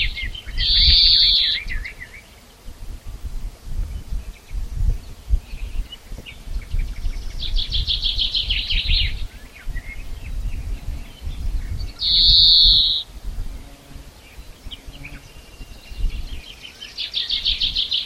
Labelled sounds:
European Greenfinch (Chloris chloris)
- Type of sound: call